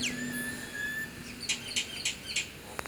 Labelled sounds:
Common Myna (Acridotheres tristis)
- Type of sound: call, song
- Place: Grose Rd after Chapman Pde (near Faulconbridge), Blue Mountains City Council, New South Wales, Australia
- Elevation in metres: 420
- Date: 2018-12-12 11:00